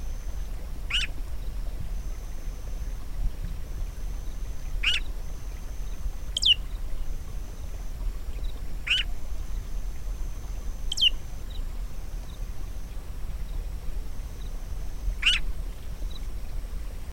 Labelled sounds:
Yellow-rumped Marshbird (Pseudoleistes guirahuro)
- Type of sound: call